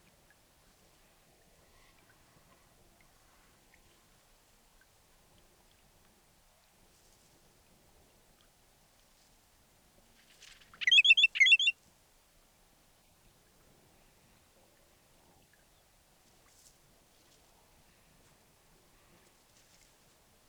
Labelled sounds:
American Golden Plover (Pluvialis dominica)
- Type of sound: song
- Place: Barrel Hill, Teller Highway, Nome Census Area, Alaska, United States
- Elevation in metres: 360
- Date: 2013-05-25 16:00
- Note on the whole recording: natural vocalizations; displays from two male birds in a small patch of open, dry tundra surrounded by snow. These birds would start at one end of the patch, and walk together to the other end, and then fly back around to the beginning. When landing at the beginning one of the birds would give the snappy clear calls, sometimes with wings raised, and pump its head and neck at the same time. The other bird was usually silent during this. Occasionally when both birds took of they would give the more chortling series of calls. A few times the birds did the circuit back to the beginning of the patch and landed silently, and once they vocalized at a different part of the open area, but in general the whole display was quite stereotyped